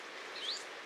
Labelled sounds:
Common Rosefinch (Carpodacus erythrinus)
- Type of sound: call
- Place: Île-de-Sein, Finistère, Bretagne, France
- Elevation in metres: 0
- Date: 2021-10-01 09:00